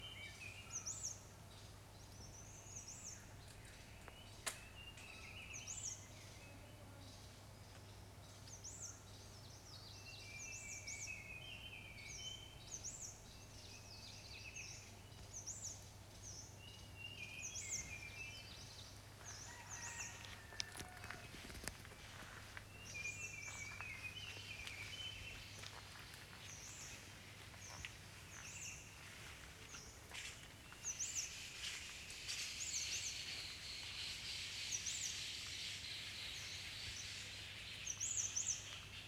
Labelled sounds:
Grey-chinned Minivet (Pericrocotus solaris)
- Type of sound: call
- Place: Ming Feng boardwalk trail at Jianfengling, Hainan Sheng, China
- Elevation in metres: 950
- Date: 2023-03-14 09:00